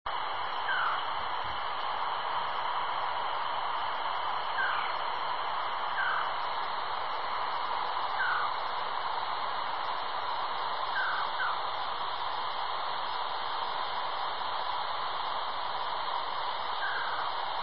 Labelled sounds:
Black-throated Trogon (Trogon rufus)
- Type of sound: call
- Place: Araucarias National Park, Passos Maia, Santa Catarina, Brazil
- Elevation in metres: 800
- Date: 2006-04-05 18:50